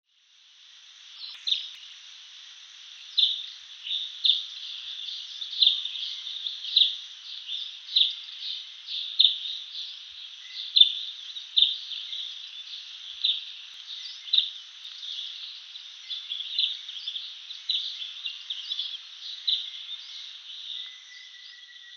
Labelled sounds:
Grey-crowned Warbler (Phylloscopus tephrocephalus)
- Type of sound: call
- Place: Doi Chiang Dao, Thailand
- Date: 2003-03-19